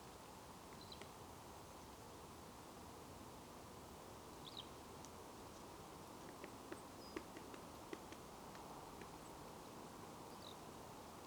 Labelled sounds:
Eurasian Skylark (Alauda arvensis)
- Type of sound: flight call
- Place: Gambaiseuil, Yvelines, Île-de-France, France
- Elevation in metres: 150
- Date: 2018-02-18 08:00